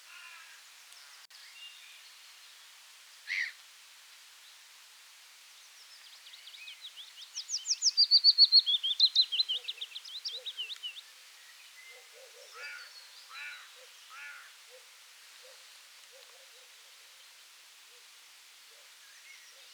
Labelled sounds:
Willow Warbler (Phylloscopus trochilus)
- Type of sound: song